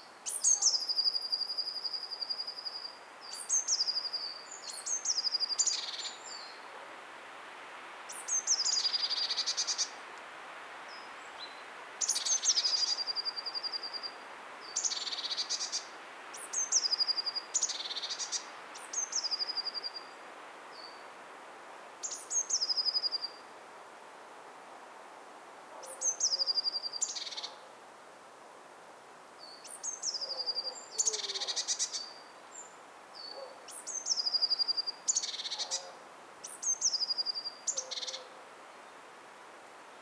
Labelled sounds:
Eurasian Blue Tit (Cyanistes caeruleus)